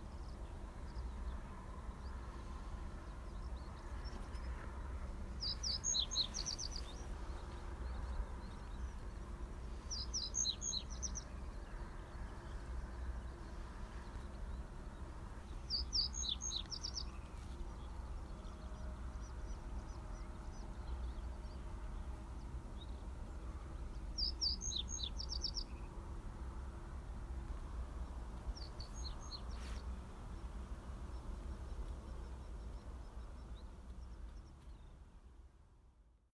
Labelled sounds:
Common Reed Bunting (Emberiza schoeniclus)
- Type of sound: song